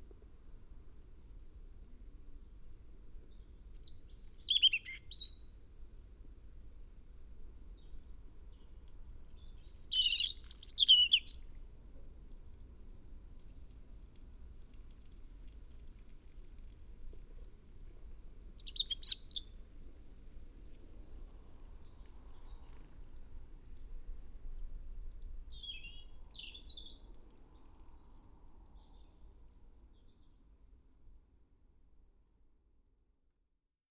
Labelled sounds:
European Robin (Erithacus rubecula)
- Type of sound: song